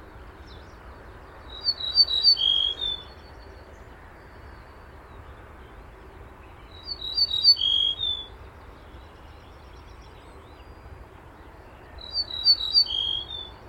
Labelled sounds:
Ortolan Bunting (Emberiza hortulana)
- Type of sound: song